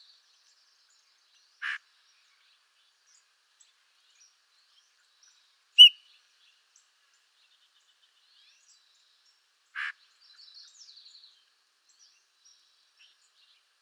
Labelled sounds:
Yellow-breasted Chat (Icteria virens)
- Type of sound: song